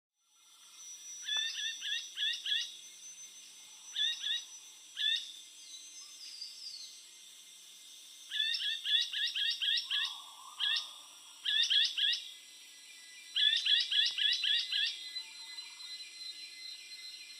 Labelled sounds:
Buff-vented Bulbul (Iole crypta)
- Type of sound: call
- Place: Jenut Muda trail. Taman Negara, Pahang, Malaysia
- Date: 2014-06-01 10:00